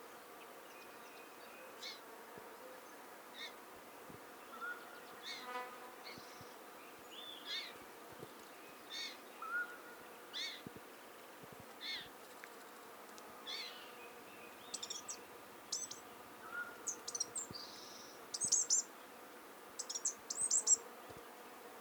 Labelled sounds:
Blue-grey Gnatcatcher (Polioptila caerulea)
- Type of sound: call
- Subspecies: amoenissima
- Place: La Corona Abajo, Sierra San Pedro Martir, Baja California, Mexico
- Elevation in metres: 2000
- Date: 2006-05-11
- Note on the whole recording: all sorts of odd (to me) notes, tinkling like Bushtit, weh notes in the middle, nrr at the end etc